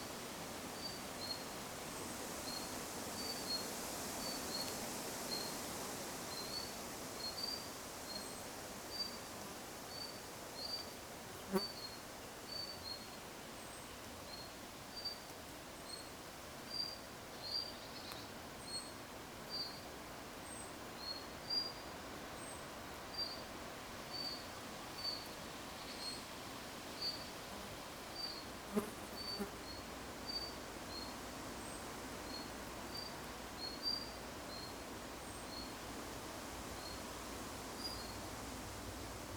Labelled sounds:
Thrush Nightingale (Luscinia luscinia)
- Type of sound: call